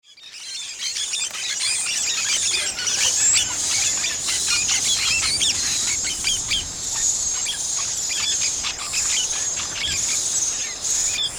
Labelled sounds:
Black-capped Social Weaver (Pseudonigrita cabanisi)
- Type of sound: call
- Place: Gayo (village), Ethiopia
- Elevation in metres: 1400
- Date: 2013-04-24 18:00
- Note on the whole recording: contact calls in colony behind clinic. Stops half-way through due to alarm in the colony, before starting again